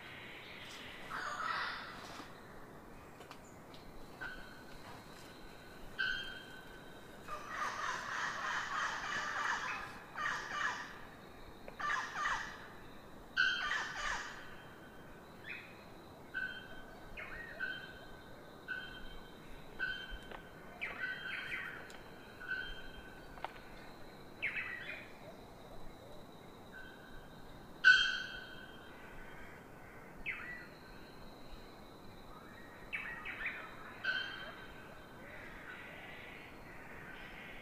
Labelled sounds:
Bare-throated Bellbird (Procnias nudicollis)
- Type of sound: song